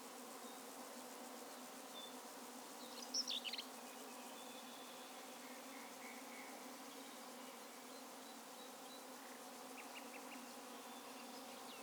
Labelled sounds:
Common Nightingale (Luscinia megarhynchos)
- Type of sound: song